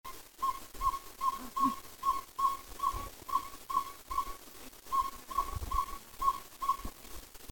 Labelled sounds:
Northern Saw-whet Owl (Aegolius acadicus)
- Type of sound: song
- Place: San José de la Joya, Galeana, Nuevo León, Mexico
- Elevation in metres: 2900
- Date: 2023-11-03 20:59